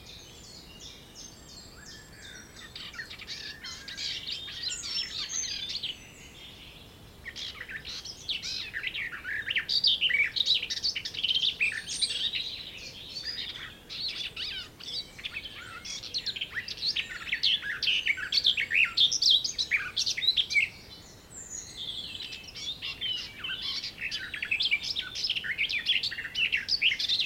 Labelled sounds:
Garden Warbler (Sylvia borin)
- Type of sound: song